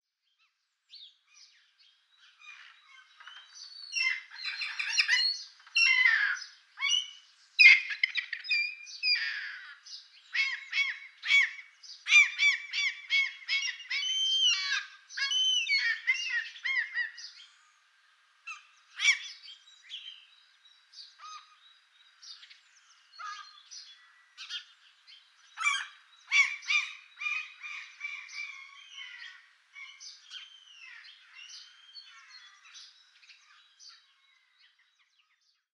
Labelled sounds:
Common Gull (Larus canus)
- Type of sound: song
- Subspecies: canus
- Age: adult
- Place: Burgh-Haamstede, Schouwen-Duiveland, Zeeland, Netherlands
- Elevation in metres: 0
- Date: 2018-02-18 08:44